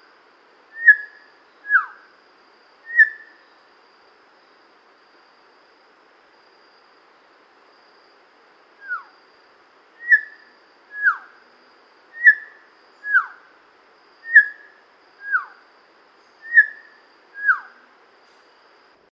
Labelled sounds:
Barred Honeyeater (Glycifohia undulata)
- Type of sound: song